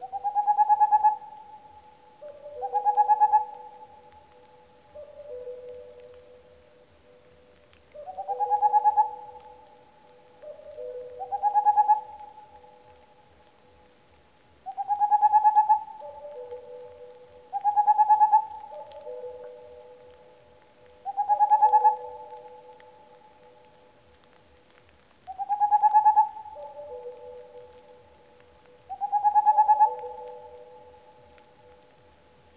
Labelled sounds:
Boreal Owl (Aegolius funereus)
- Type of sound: song